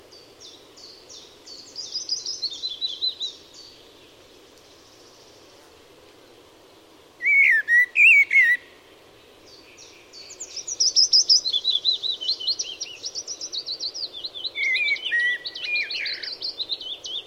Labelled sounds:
Common Blackbird (Turdus merula)
- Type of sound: song
- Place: Wyspa Sobieszewska, Poland